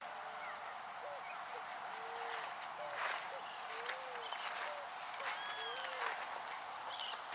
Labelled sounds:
Picazuro Pigeon (Patagioenas picazuro)
- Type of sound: song
- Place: near Campo Grande, Mato Grosso do Sul, Brazil
- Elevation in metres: 600
- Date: 2017-04-08 12:30
- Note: Recording edited. Rural farmland near forest reserve